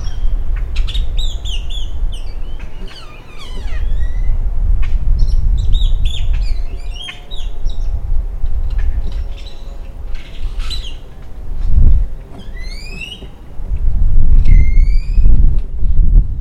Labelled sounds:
Great-tailed Grackle (Quiscalus mexicanus)